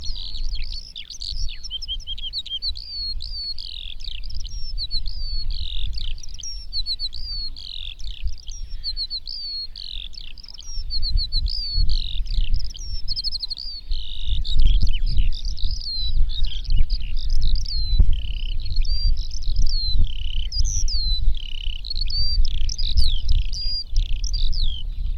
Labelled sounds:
Eurasian Skylark (Alauda arvensis)
- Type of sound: song
- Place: Road to Campo Imperatore, Italy
- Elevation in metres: 1800
- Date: 2023-05-27 09:30